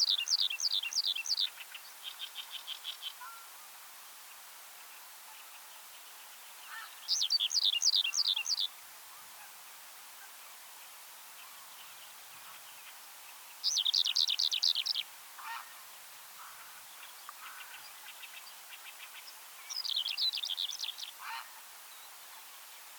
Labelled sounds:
Asian Short-toed Lark (Alaudala cheleensis)